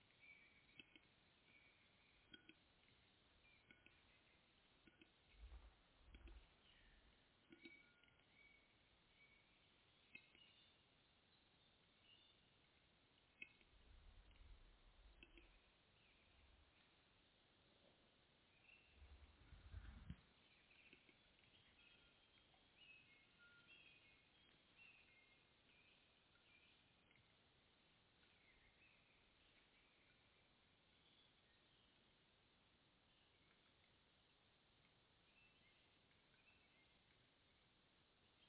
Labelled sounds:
Western Capercaillie (Tetrao urogallus)
- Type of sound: song